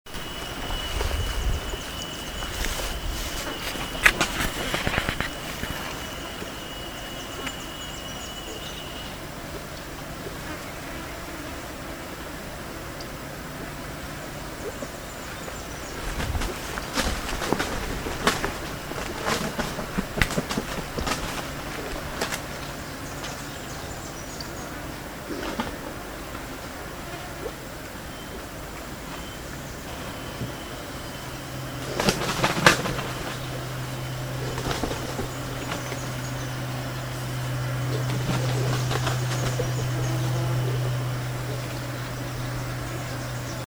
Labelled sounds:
Black Vulture (Coragyps atratus)
- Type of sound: flight call
- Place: Puerto Lopez, Meta, Colombia
- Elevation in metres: 170
- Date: 2013-03-04 09:00
- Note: wing beats